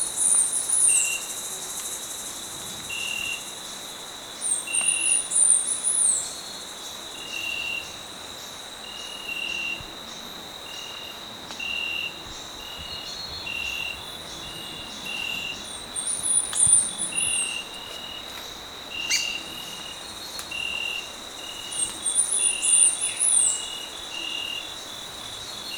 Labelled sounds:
Chestnut-capped Brushfinch (Arremon brunneinucha)
- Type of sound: song